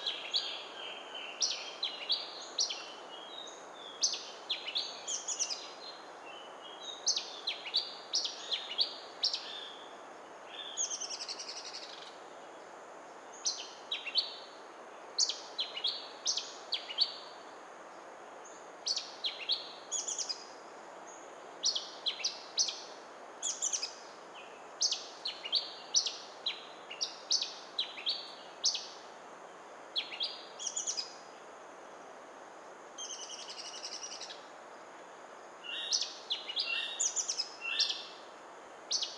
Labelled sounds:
Dusky Myzomela (Myzomela obscura)
- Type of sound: song